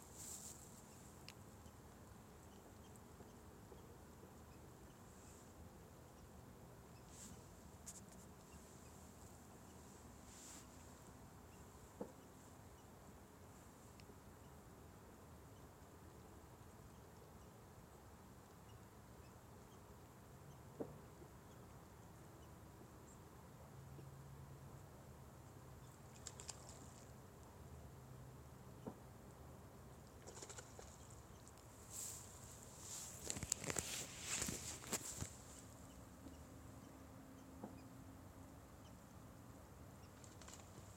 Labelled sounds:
Water Rail (Rallus aquaticus)
- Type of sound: call